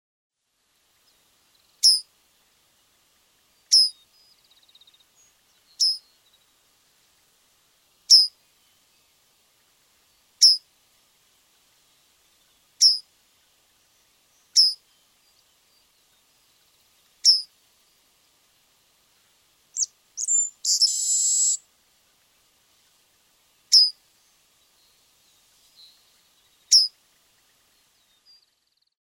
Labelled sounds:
White-browed Blackbird (Leistes superciliaris)
- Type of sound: alarm call, song
- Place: Bajos Submeridionales (alrededores Laguna ElPalmar), La Ciguena, Vera, Santa Fe, Argentina
- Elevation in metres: 60